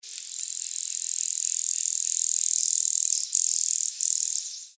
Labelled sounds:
Gilded Sapphire (Hylocharis chrysura)
- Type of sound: song
- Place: Argentina PN Chaco, Chaco, Argentina
- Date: 1998-08-22